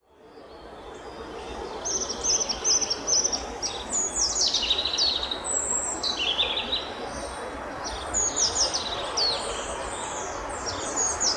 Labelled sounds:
European Crested Tit (Lophophanes cristatus)
- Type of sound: alarm call, song
- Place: Wrocław, Wrocław, Województwo dolnośląskie, Poland
- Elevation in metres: 130
- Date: 2015-04-17 07:00